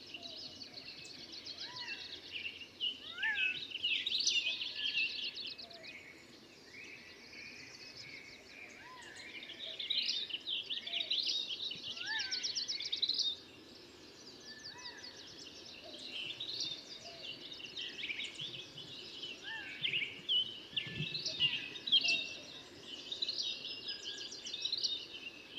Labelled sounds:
Vermilion Flycatcher (Pyrocephalus obscurus)
- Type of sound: dawn song